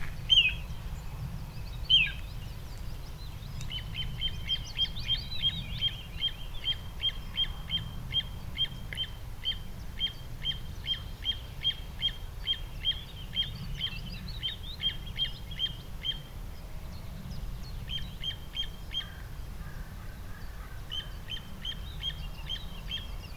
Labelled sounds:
Little Ringed Plover (Charadrius dubius)
- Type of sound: alarm call
- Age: adult
- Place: Neustadt bei Coburg, Oberfranken, Bayern, Germany
- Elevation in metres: 340
- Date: 2021-06-27 08:00